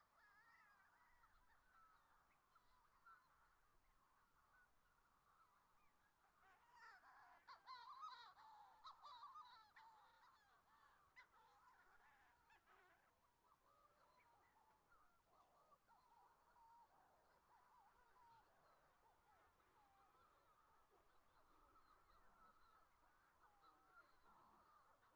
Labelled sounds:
Manx Shearwater (Puffinus puffinus)